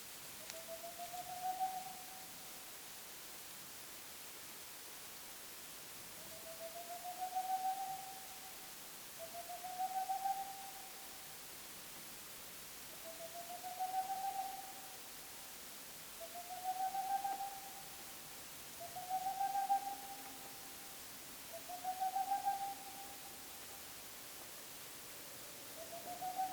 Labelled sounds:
Boreal Owl (Aegolius funereus)